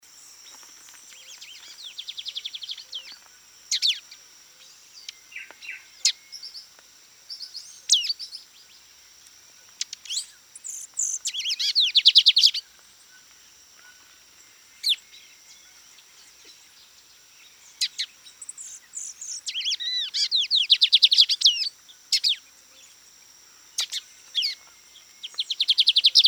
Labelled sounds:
Lined Seedeater (Sporophila lineola)
- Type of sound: call, song
- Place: Porto Grande, AP. Hotel Sonho Meu, Brazil
- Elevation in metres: 100
- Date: 2000-12-04 08:26
- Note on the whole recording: Access road to hotel - degraded area with long grass and small bushes - song by male and calls, either also by male or perhaps by female plumaged birds with it - 25m from mic